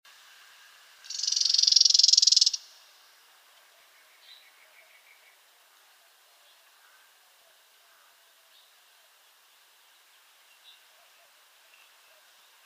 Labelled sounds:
Belding's Yellowthroat (Geothlypis beldingi)
- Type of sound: call
- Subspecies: goldmani
- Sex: male
- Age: adult
- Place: San Ignacio Oasis, Mulegé Municipality, Baja California Sur, Mexico
- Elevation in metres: 100
- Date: 2021-04-23 06:23
- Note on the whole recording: male, different from any in collections of calls from earlier this morning; interval shortened at 2:03 for calls